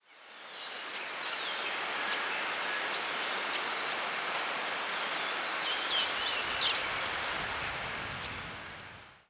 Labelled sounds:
Pacific Swallow (Hirundo tahitica)
- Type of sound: song
- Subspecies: javanica
- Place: Borneo Highlands Resort, Sarawak, Malaysia
- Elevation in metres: 950
- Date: 2018-06-27 15:08
- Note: Birds flying past on golf course